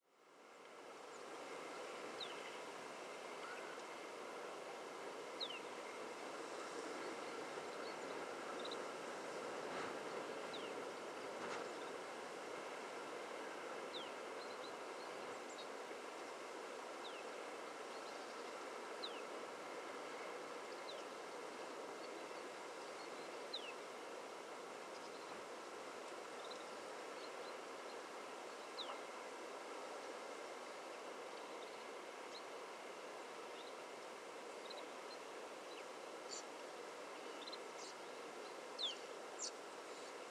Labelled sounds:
Great Tit (Parus major)
- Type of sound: flight call
- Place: Landsort, Nynäshamn Municipality, Stockholms län, Sweden
- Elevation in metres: 10
- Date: 2022-11-03 09:00